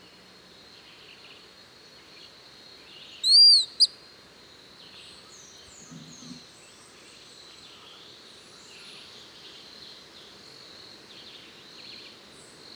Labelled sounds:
Rufous-thighed Kite (Harpagus diodon)
- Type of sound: call
- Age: adult
- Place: Rio do Júlio, Joinville, Santa Catarina, Brazil
- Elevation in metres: 800
- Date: 2022-12-28 09:30